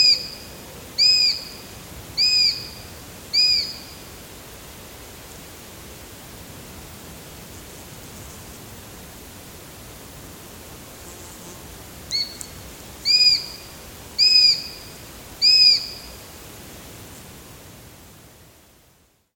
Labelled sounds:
Eurasian Sparrowhawk (Accipiter nisus)